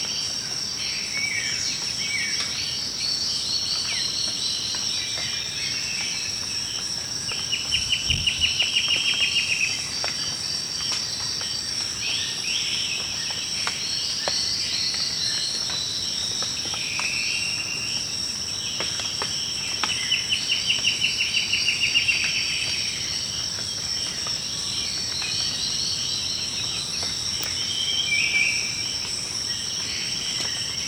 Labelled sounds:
Moustached Antwren (Myrmotherula ignota)
- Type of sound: song